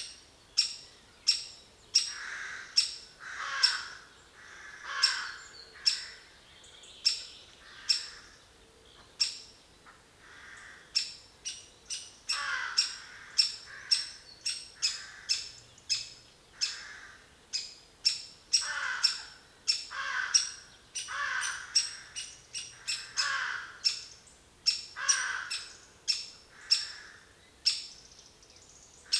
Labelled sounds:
Great Spotted Woodpecker (Dendrocopos major)